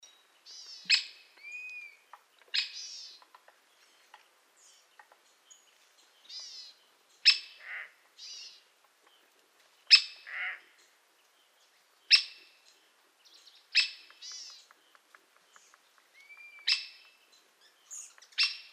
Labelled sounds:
Squirrel Cuckoo (Piaya cayana)
- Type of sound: call
- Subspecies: mexicana
- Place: Minas Nuevas, Álamos, Sonora, Mexico
- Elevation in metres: 480
- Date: 2014-12-22 10:16
- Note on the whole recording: 2nd recording of two of this individual